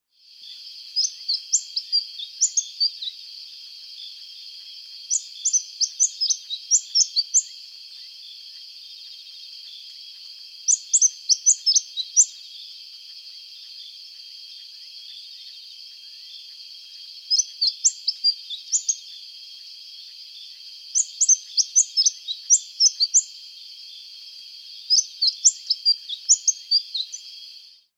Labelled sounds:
Short-winged Cisticola (Cisticola brachypterus)
- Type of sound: song
- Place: Mutinondo Wilderness area, Northern Province, Zambia
- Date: 2017-12-13 05:15